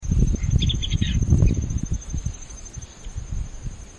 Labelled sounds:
Rufous-sided Crake (Laterallus melanophaius)
- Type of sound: call
- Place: Banhado do Maçarico region, Rio Grande, Rio Grande do Sul, Brazil
- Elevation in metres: 3
- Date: 2011-12-13 13:00
- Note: After playback; in sawgrass - bullrush marsh